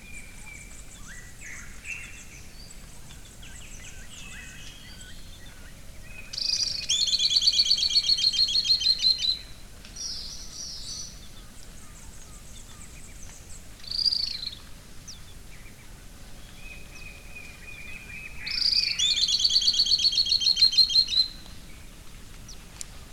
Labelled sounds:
Southern Beardless Tyrannulet (Camptostoma obsoletum)
- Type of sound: song